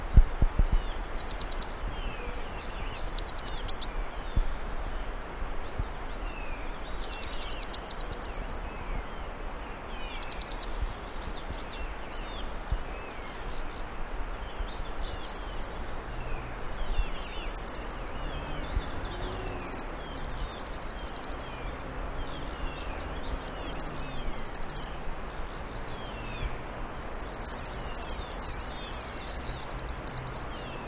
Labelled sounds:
Green-tailed Sunbird (Aethopyga nipalensis)
- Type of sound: song
- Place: Yotong La, Bhutan
- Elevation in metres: 3400
- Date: 2015-06-06 10:30